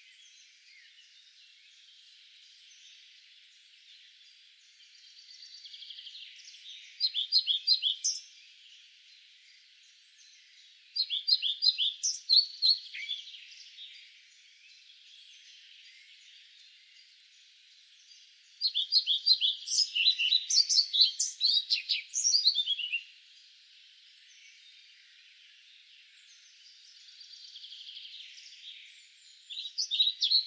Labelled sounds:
European Pied Flycatcher (Ficedula hypoleuca)
- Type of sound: song